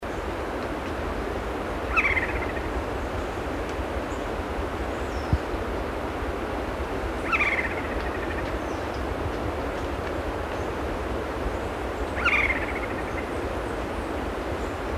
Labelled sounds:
Golden-headed Quetzal (Pharomachrus auriceps)
- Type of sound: call, flight call
- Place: Zamora-Chinchipe: Reserva Tapichalaca, near Q. Cristopher Parson, Ecuador
- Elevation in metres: 2000
- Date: 2004-02-09 07:20